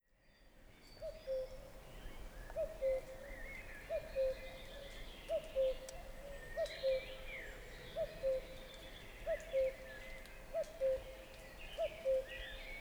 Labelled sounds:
Common Cuckoo (Cuculus canorus)
- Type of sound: song
- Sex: male
- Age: adult
- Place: Naturpark Stromberg-Heuchelberg, Baden-Württemberg, Germany
- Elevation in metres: 300
- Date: 2023-05-18 20:45
- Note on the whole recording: Mixed forest. Volume +20 dB, high pass filter 400 Hz 6 dB